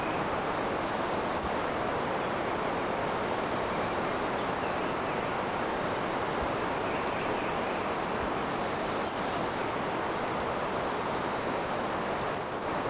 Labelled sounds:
Long-tailed Bush Warbler (Locustella caudata)
- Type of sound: song
- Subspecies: unicolor
- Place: Mount Kitanglad, Mindanao, Philippines
- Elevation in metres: 1300
- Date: 2014-03-24 07:00